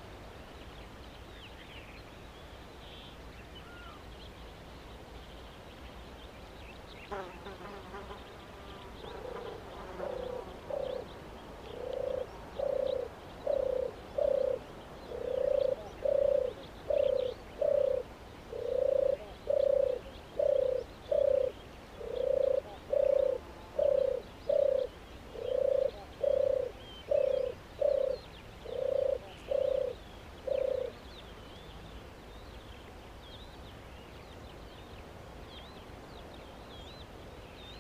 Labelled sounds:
European Turtle Dove (Streptopelia turtur)
- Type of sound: song